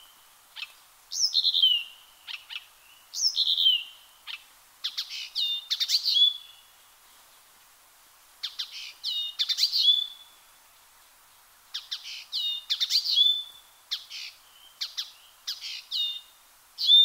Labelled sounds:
Blyth's Reed Warbler (Acrocephalus dumetorum)